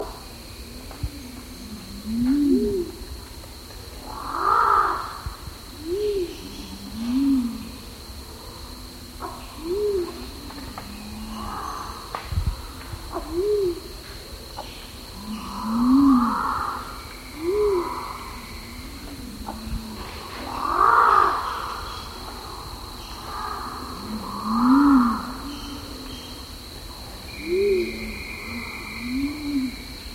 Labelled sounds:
Banded Fruit Dove (Ptilinopus cinctus)
- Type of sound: song
- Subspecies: ottonis
- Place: Wulur, Damar Island, Southwest Maluku, Indonesia
- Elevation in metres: 300
- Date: 2001-08-18 09:00